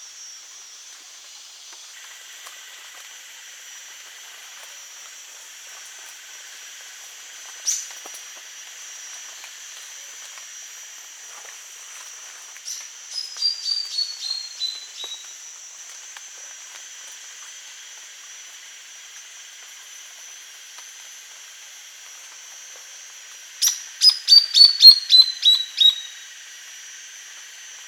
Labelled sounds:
Black-tailed Leaftosser (Sclerurus caudacutus)
- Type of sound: call